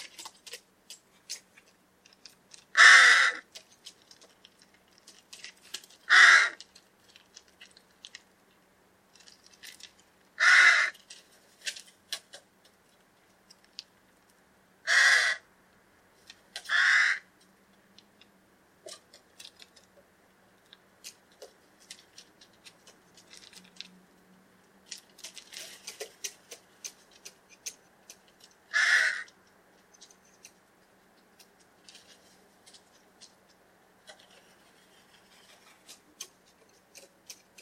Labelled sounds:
Hooded Crow (Corvus cornix)